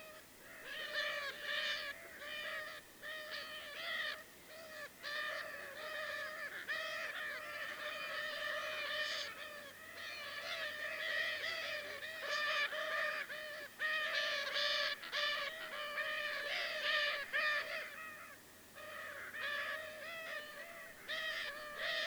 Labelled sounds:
Lear's Macaw (Anodorhynchus leari)
- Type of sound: call